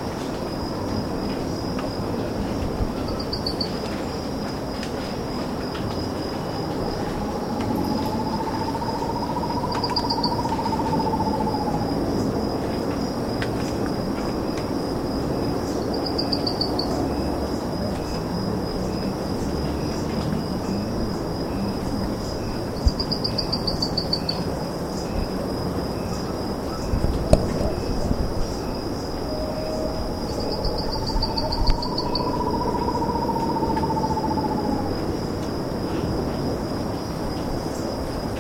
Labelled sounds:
Foothill Screech Owl (Megascops roraimae)
- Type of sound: song